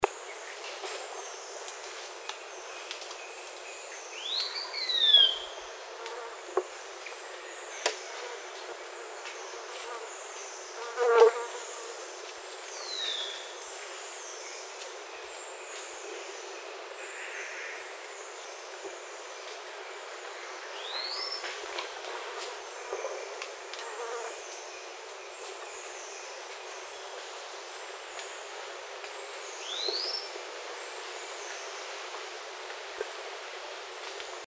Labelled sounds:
Wire-tailed Manakin (Pipra filicauda)
- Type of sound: song
- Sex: male
- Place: Novo Airao, Amazonas, Brazil
- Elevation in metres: 20
- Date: 2012-06-30 08:30